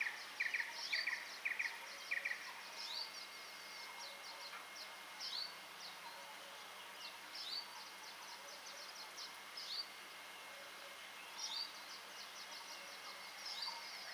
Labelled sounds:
Blue-eared Barbet (Psilopogon duvaucelii)
- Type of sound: call